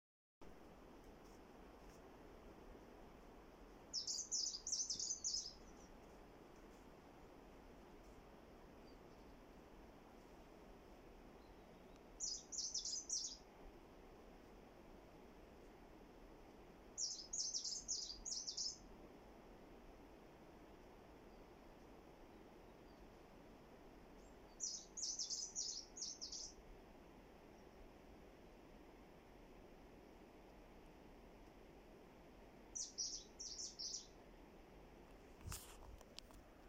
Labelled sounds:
Green Warbler (Phylloscopus nitidus)
- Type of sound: call, song
- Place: Samegrelo-Zemo Svaneti, Georgia
- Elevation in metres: 1700
- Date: 2019-08-28 10:30